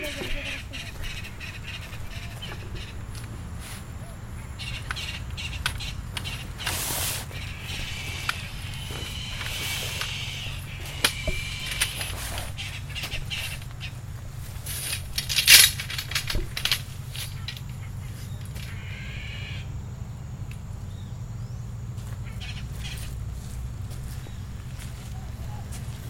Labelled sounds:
Yellow-headed Caracara (Milvago chimachima)
- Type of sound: alarm call
- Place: Villavicencio, Villavicencio, Meta, Colombia
- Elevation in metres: 420
- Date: 2016-10-09 10:00
- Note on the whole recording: Two individuals were recorded on savanna near a trail. They showed aggressive displays and the sounds were part of antagonistic interactions between them. The aggressive calls were done while they did short flies. After the calls finished one individual left the place. Recording distance was aprox 5 meters